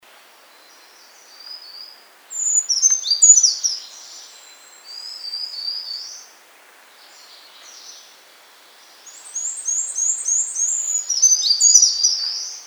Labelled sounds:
Brown Creeper (Certhia americana)
- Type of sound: song
- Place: Indian Lake, Hamilton County, New York, United States
- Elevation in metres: 950
- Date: 2015-05-30 11:00
- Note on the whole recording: Song in response to playback from a bird perched about 15m up in tall spruce in mixed spruce-birch forest on slope